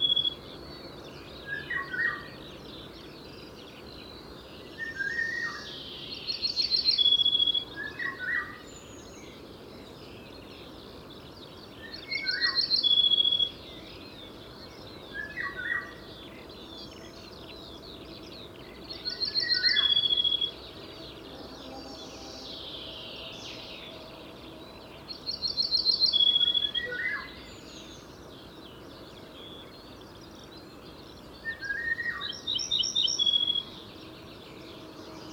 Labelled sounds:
Ortolan Bunting (Emberiza hortulana)
- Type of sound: song